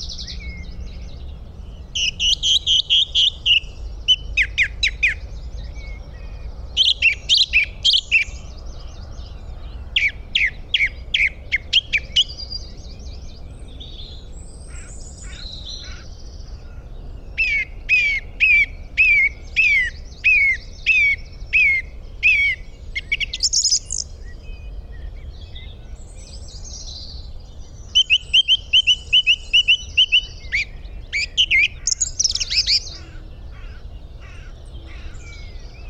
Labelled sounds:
Song Thrush (Turdus philomelos)
- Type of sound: song